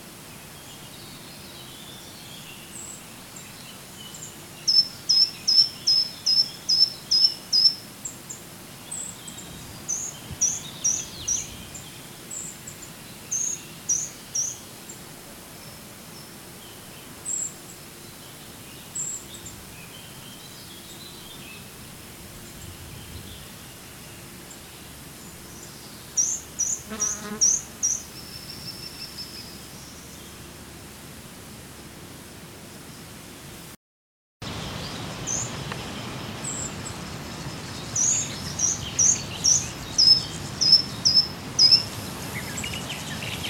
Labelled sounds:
Short-toed Treecreeper (Certhia brachydactyla)
- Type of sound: song (natural) and calls (after playback)